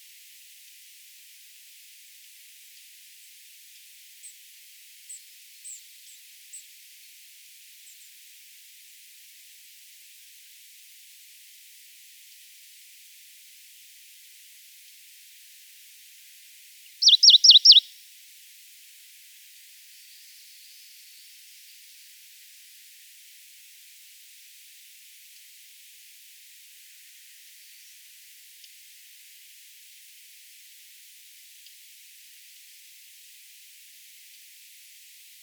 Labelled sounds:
Dusky Warbler (Phylloscopus fuscatus)
- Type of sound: song